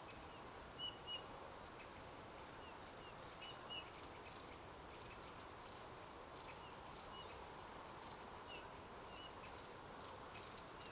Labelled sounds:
Eurasian Bullfinch (Pyrrhula pyrrhula)
- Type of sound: call